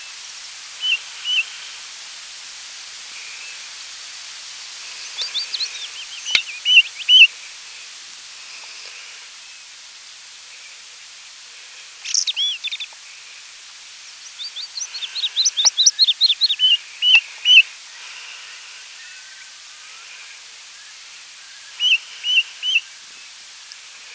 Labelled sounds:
Ring Ouzel (Turdus torquatus)
- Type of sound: song
- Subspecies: torquatus
- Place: Ryedale District (near Chop Gate), North Yorkshire, England, United Kingdom
- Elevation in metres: 320
- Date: 2017-04-23 09:00